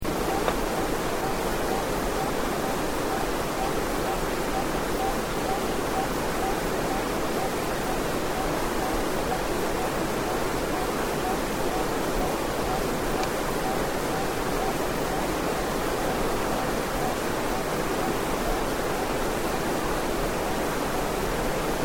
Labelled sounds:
Grey-breasted Seedsnipe (Thinocorus orbignyianus)
- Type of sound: song
- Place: Cololo, Ulla Ulla, La Paz, Bolivia
- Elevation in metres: 4550
- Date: 1994-01-08 5:00
- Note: At dawn. Already some light on the horizon